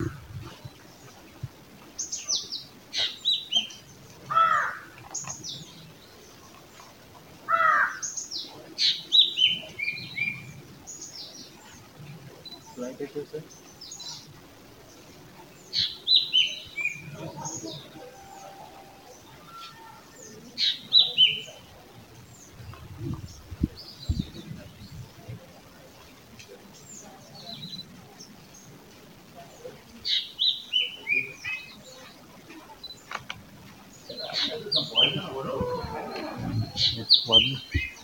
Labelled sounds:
Golden-fronted Leafbird (Chloropsis aurifrons)
- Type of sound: aberrant, call, song
- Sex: male
- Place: Bengaluru, Ramanagara, Karnataka, India
- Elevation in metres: 850
- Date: 2021-10-20 14:00